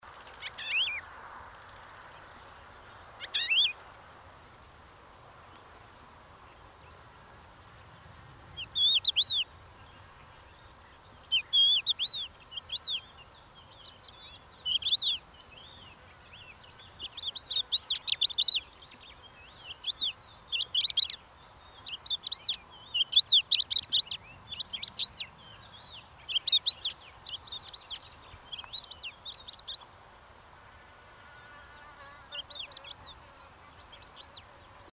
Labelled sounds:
Thekla's Lark (Galerida theklae)
- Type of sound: call
- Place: Segrià (near Aspa), Lleida, Catalunya, Spain
- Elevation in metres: 260
- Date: 2024-03-30 10:00